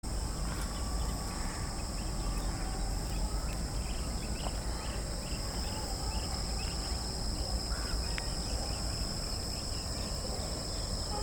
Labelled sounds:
Blue-tailed Bee-eater (Merops philippinus)
- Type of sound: flight call
- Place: Bardez (near Calangute), North Goa, Goa, India
- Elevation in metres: 10
- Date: 2014-11-18 08:30